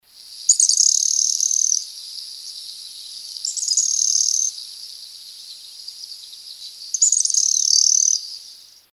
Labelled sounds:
Tufted Tit-Spinetail (Leptasthenura platensis)
- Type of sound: song
- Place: Mar Chiquita, Buenos Aires, Argentina
- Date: 2005-09-10